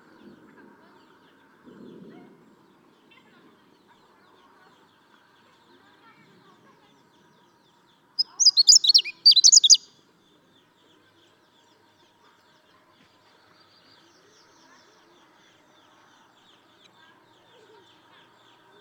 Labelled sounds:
Souimanga Sunbird (Cinnyris sovimanga)
- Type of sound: song